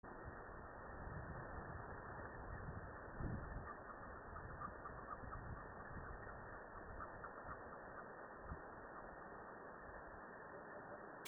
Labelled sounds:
Chukar Partridge (Alectoris chukar)
- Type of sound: call
- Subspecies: falki
- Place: Zhanakorgan District, Kyzylorda Province, Kazakhstan
- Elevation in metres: 360
- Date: 2014-05-03 07:00